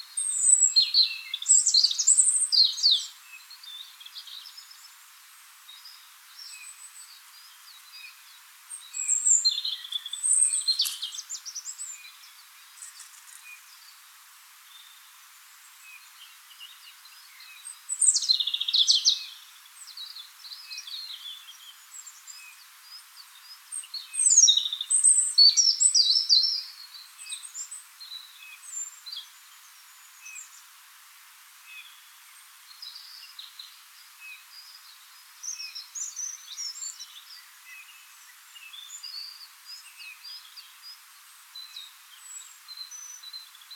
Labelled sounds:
European Robin (Erithacus rubecula)